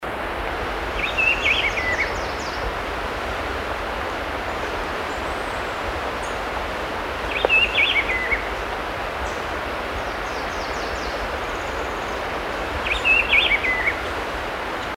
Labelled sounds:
Rufous-browed Peppershrike (Cyclarhis gujanensis)
- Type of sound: song
- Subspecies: contrerasi
- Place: Zamora-Chinchipe: near Panguri, Ecuador
- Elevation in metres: 1700
- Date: 2006-09-25 08:00